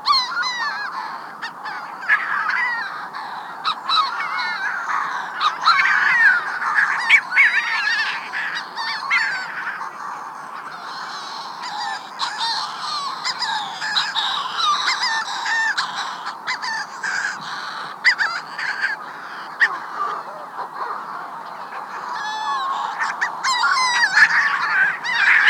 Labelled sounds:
Manx Shearwater (Puffinus puffinus)